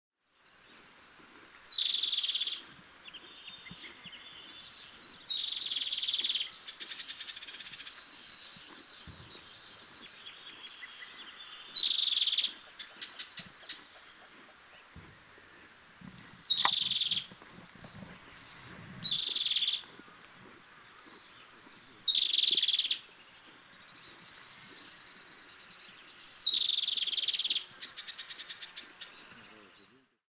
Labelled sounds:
Dusky Sunbird (Cinnyris fuscus)